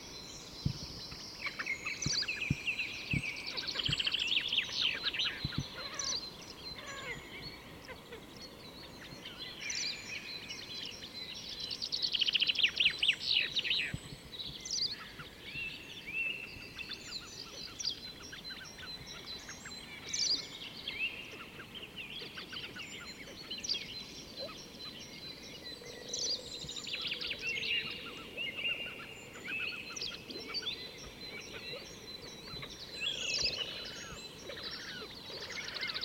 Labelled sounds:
Horned Grebe (Podiceps auritus)